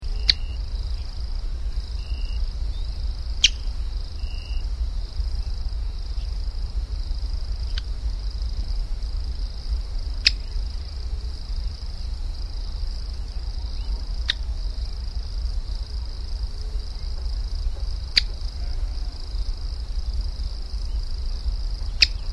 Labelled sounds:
Pearly-vented Tody-Tyrant (Hemitriccus margaritaceiventer)
- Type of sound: call
- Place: Samaipata, Santa Cruz, Bolivia
- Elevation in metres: 1630
- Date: 1992-12-27 17:00